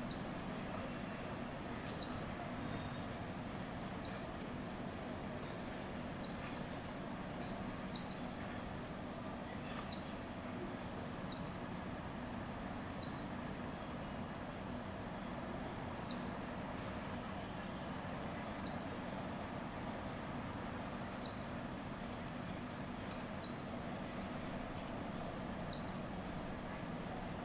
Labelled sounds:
Swinhoe's White-eye (Zosterops simplex)